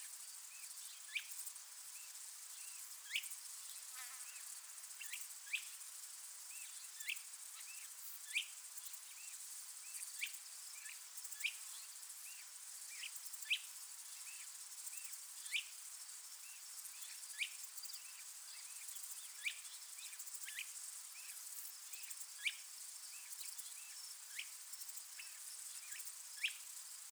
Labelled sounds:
Brown-crested Flycatcher (Myiarchus tyrannulus)
- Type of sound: call